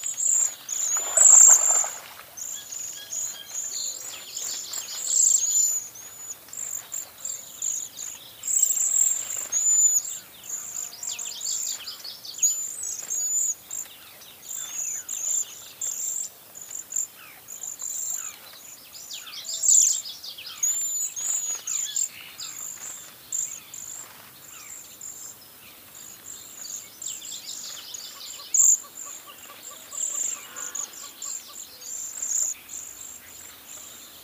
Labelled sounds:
Cedar Waxwing (Bombycilla cedrorum)